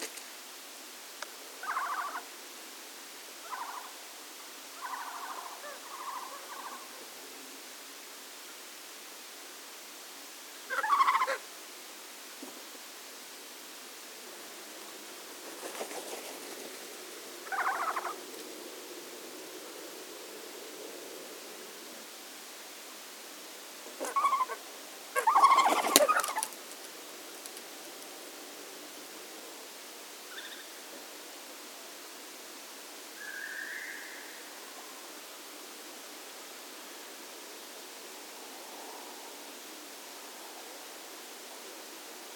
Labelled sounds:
Northern Hawk-Owl (Surnia ulula)